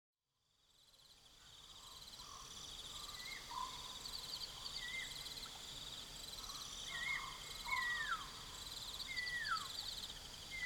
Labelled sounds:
Pearl-spotted Owlet (Glaucidium perlatum)
- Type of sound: song
- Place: Limpopo River, Botswana
- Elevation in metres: 550
- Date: 2023-09-05 05:00